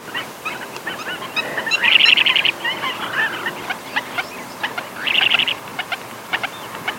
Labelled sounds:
Kentish Plover (Charadrius alexandrinus)
- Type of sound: call
- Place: Vic-la-Gardiole, Hérault, Occitanie, France
- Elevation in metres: 0
- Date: 2017-04-22 08:00